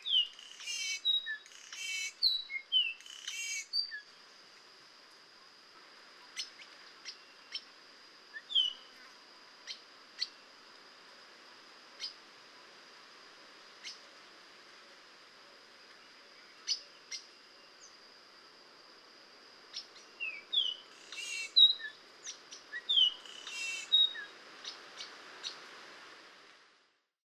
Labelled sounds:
Dark-backed Weaver (Ploceus bicolor)
- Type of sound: song